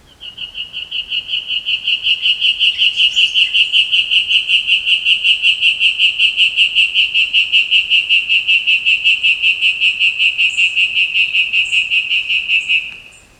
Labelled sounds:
Common Cicadabird (Edolisoma tenuirostre)
- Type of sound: song
- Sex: male
- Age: adult
- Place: Kindervale, Queanbeyan–Palerang Regional Council, New South Wales, Australia
- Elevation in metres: 1000
- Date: 2023-01-22 08:00
- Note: In the canopy directly above me. Called on and off for a while